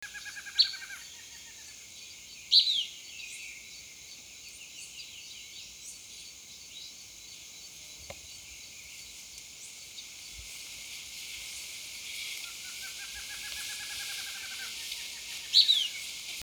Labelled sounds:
Blackish Pewee (Contopus nigrescens)
- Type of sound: call, song
- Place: Açailândia, Açailândia, Maranhão, Brazil
- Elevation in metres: 240
- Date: 2019-01-25 06:30